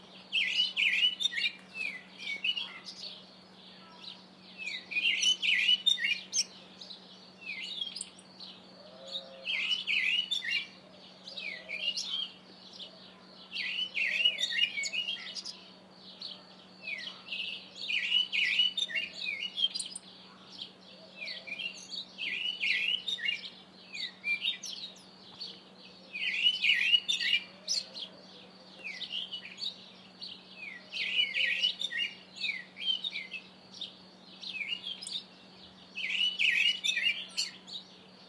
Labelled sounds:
Karoo Thrush (Turdus smithi)
- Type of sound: song
- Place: Graaff-Reinet, Western District, Eastern Cape, South Africa
- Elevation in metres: 750
- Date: 2017-09-13 06:00
- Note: Bird heard calling from a large tree in a farm garden in early spring during the dawn chorus